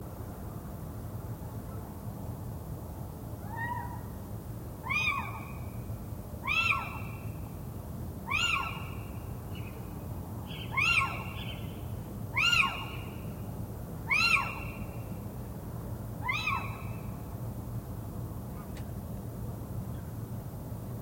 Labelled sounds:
Little Owl (Athene noctua)
- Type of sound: call
- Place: Driel, Overbetuwe, Gelderland, Netherlands
- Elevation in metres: 10
- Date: 2020-03-16 01:15